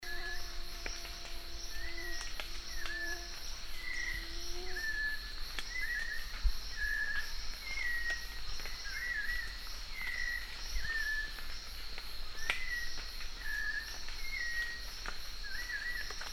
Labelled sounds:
White-necked Thrush (Turdus albicollis)
- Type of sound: call, song
- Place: Explorer's Inn Tambopata, Madre de Dios, Peru
- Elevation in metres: 220
- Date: 2011-01-02 11:30
- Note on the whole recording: I think main call is White-necked Thrush. This was identified by Bradely Davis. There is another call starts at 0:24 sec. The bird has flute like quality. It has two short calls and three long call notes